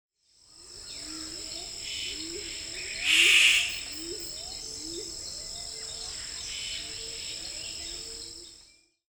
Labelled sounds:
Victoria's Riflebird (Ptiloris victoriae)
- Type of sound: song
- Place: Wooroonooran, Tablelands Regional, Queensland, Australia
- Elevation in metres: 700
- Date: 2020-01-18 09:00
- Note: Single rasp